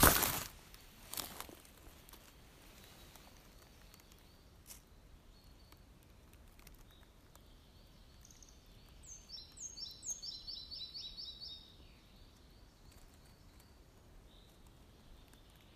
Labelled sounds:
Red-breasted Flycatcher (Ficedula parva)
- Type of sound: song
- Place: Karolinka, Vsetín, Zlínský kraj, Czech Republic
- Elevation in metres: 650
- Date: 2018-05-06 07:00